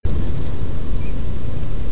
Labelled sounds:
Eurasian Teal (Anas crecca)
- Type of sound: flight call, nocturnal flight call
- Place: Great Britain (near Hunmanby), North Yorkshire, England, United Kingdom
- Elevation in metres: 60
- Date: 2020-01-26 03:31